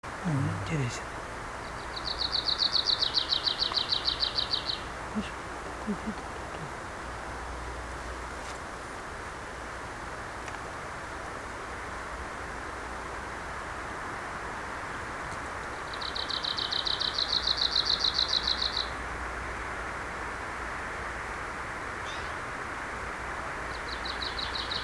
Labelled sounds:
Arctic Warbler (Phylloscopus borealis)
- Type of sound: song
- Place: Momskiy Natsional'nyy Ulus, Sakha Republic, Russian Federation
- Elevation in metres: 420
- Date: 2021-06-17 09:00